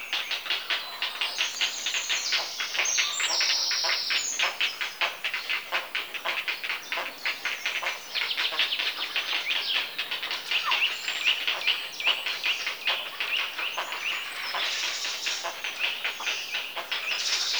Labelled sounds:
Grey Heron (Ardea cinerea)